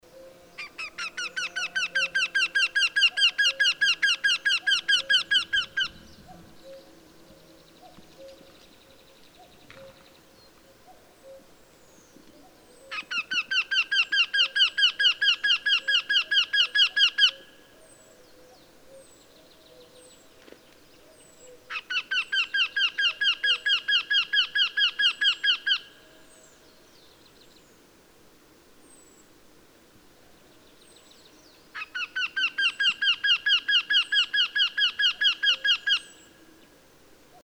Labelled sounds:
Eurasian Wryneck (Jynx torquilla)
- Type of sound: song
- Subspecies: torquilla
- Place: Terkhiin Tsagaan Nuur, Mongolia
- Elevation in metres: 2100
- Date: 2013-06-04 19:51